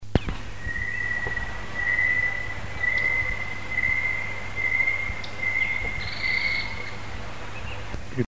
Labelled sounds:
Little Tinamou (Crypturellus soui)
- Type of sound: song
- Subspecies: caucae
- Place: Veredas Cayapal/Buenavista/Anatoli (Puerto Lleras-Cachipay), La Mesa, Cundinamarca, Colombia
- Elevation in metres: 1650
- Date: 2000-05-31